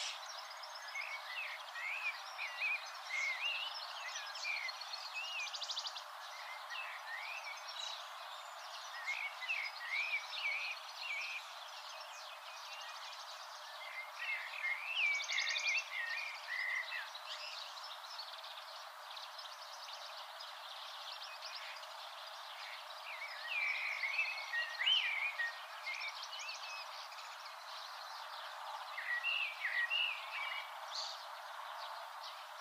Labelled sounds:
Western Bonelli's Warbler (Phylloscopus bonelli)